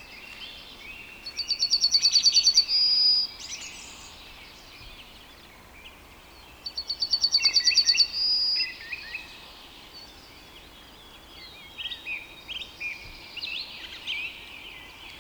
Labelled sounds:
Yellowhammer (Emberiza citrinella)
- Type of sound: song